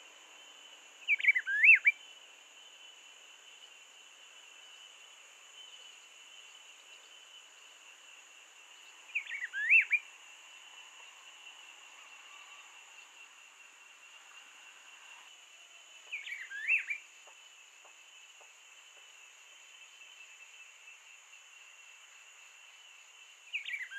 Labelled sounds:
Rufous-browed Peppershrike (Cyclarhis gujanensis)
- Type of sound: song